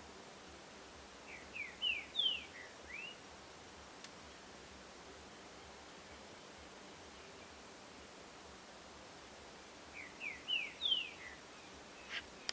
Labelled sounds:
Green-winged Saltator (Saltator similis)
- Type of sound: song